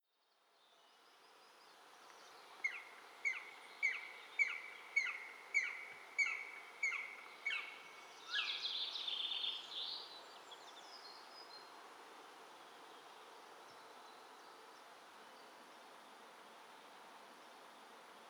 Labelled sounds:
Black Woodpecker (Dryocopus martius)
- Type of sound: song
- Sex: female, male
- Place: Emst, Epe, Gelderland, Netherlands
- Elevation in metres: 40
- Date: 2017-05-03 11:40
- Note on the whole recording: A pair nearby a nesting hole